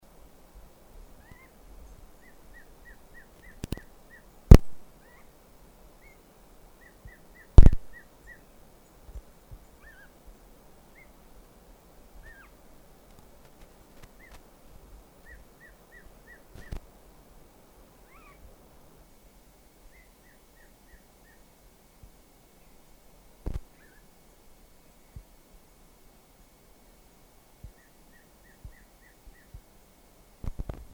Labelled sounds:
Smoky Bush Tyrant (Myiotheretes fumigatus)
- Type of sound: song
- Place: Reserva Natural Mesenia - Paramillo, Colombia
- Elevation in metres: 2100
- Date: 2012-02-19 08:59